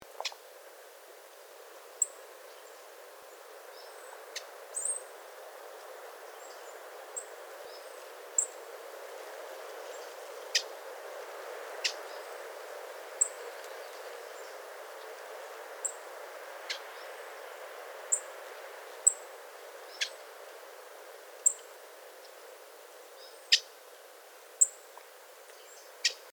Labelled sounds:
Five-striped Sparrow (Amphispizopsis quinquestriata)
- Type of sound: call
- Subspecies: septentrionalis
- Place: California Gulch, Santa Cruz Co., Arizona, United States
- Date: 2009-05-21 18:10
- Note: three different call types from a foraging pair of birds